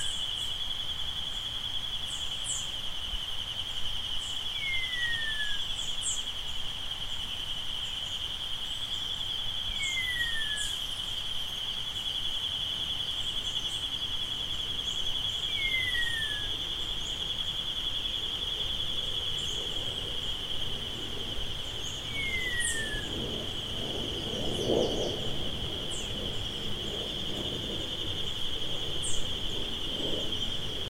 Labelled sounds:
Black-winged Saltator (Saltator atripennis)
- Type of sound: song